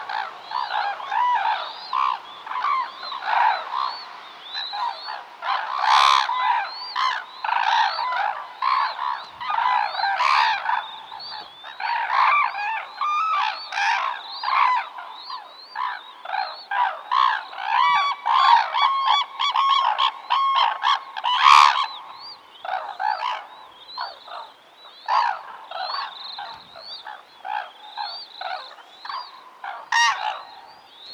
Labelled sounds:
Red-crowned Crane (Grus japonensis)